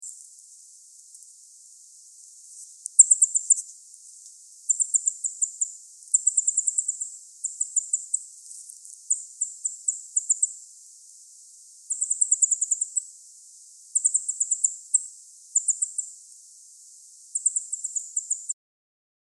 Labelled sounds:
Bachman's Sparrow (Peucaea aestivalis)
- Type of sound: alarm call
- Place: Holly Shelter Game Land, Pender County, North Carolina, United States
- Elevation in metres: 10
- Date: 2014-04-12 12:25
- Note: I nearly stepped on this male as I was walking through a thick mat of wire grass in a longleaf pine savanna. The bird flew up onto a nearby shrub, calling during the short flight. Then, it continued to broadcast the alarm while flying from perch to perch away from me. I may have agitated it a little by following it's course to get this recording, but I never got within six meters from the bird